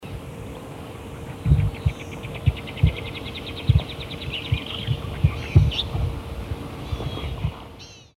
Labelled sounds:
Tumbes Swallow (Tachycineta stolzmanni)
- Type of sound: flight call
- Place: Lambayeque: Bosque Pomac, Batan Grande, 33 km NNE Chiclayo, Peru
- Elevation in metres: 50
- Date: 2002-12-02 09:30